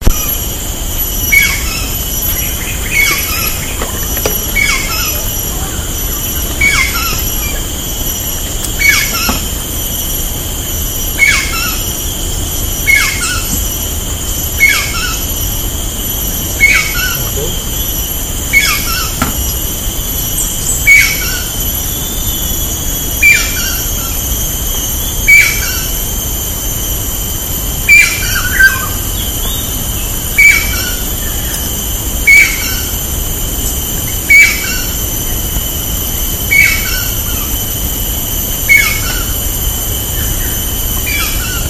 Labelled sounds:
Stork-billed Kingfisher (Pelargopsis capensis)
- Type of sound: aberrant, call
- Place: Shelter S1 (near Singapore), Singapore
- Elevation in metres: 10
- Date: 2022-05-31 08:20